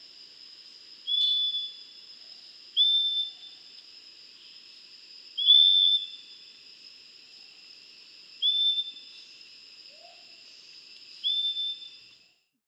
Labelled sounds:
Finsch's Euphonia (Euphonia finschi)
- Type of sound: call